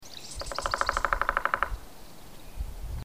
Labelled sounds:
Downy Woodpecker (Dryobates pubescens)
- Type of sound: drumming
- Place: Mount Vernon, Skagit County, Washington, United States
- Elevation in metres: 0
- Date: 2019-04-12 17:15
- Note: 3 together, noted on dead tree at utmost top section, likely mating call, this was a male